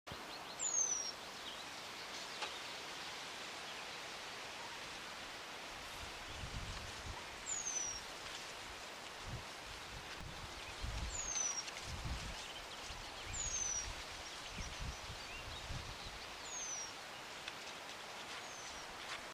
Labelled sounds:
Eurasian Penduline Tit (Remiz pendulinus)
- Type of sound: call
- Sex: male
- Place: observatorio de la rocina, el rocío, huelva, andalucía, Spain
- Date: 2015-05-26
- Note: En este observatorio hay una serie de senderos que transcurren por una especie de compendio de todos los ecosistemas de la zona. hay pinares, que por cierto tienen muchas ramas secas que al moverse3 con el viento emiten un lúgubre castañeteo, bosque mediterréno, praderas abiertas y también un arroyo con vegetación cruzado por un puente. Además hay varios observatorios en unas cuantas lagunas